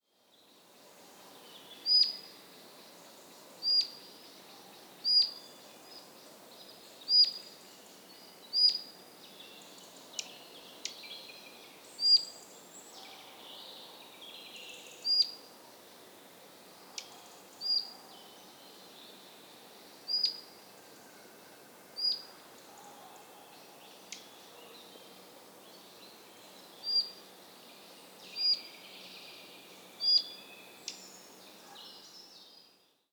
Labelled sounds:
Collared Flycatcher (Ficedula albicollis)
- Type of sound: call
- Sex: male
- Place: Tychy, Mikołów County, śląskie, Poland
- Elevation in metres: 300
- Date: 2021-04-29 20:00
- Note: Beech forest, ME 66, Tascam DR-100 MK III